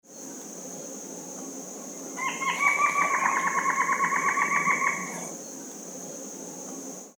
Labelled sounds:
Western Nicator (Nicator chloris)
- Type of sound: call
- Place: Sempaya, Semuliki National Park, Bundibugyo, Western Region, Uganda
- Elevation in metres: 700
- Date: 2015-03-08 08:53